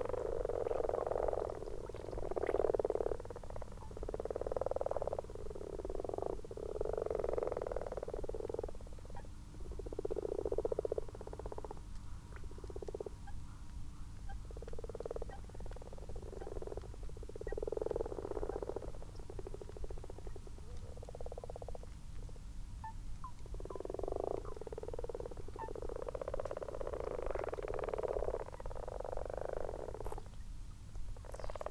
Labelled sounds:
Common Frog (Rana temporaria)
- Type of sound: advertisement call